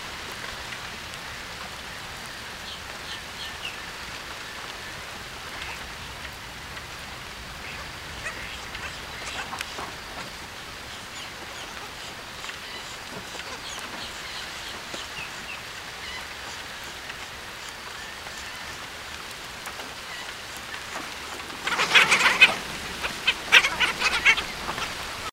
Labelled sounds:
Black Skimmer (Rynchops niger)
- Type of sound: call